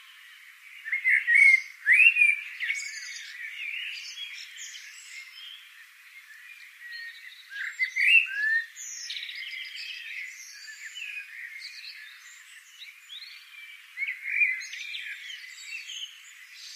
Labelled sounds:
Common Blackbird (Turdus merula)
- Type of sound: song